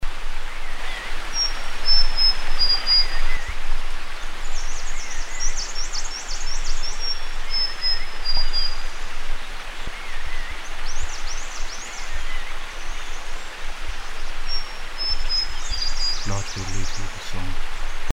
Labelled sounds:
Large-billed Leaf Warbler (Phylloscopus magnirostris)
- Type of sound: song
- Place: Eaglenest Wildlife Sanctuary, Arunachal Pradesh, India
- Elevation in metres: 2700
- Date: 2011-04-22 11:30